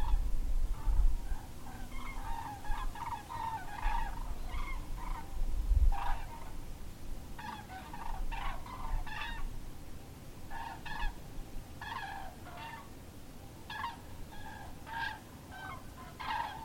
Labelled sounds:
Common Crane (Grus grus)
- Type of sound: nocturnal flight call